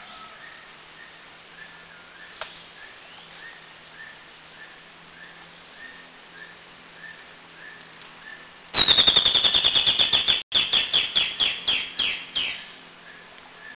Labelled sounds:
White-bellied Antbird (Myrmeciza longipes)
- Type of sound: song